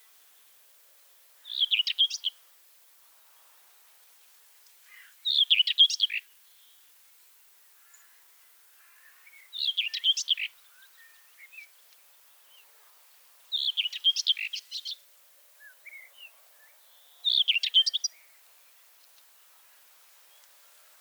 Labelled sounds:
Common Whitethroat (Curruca communis)
- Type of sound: song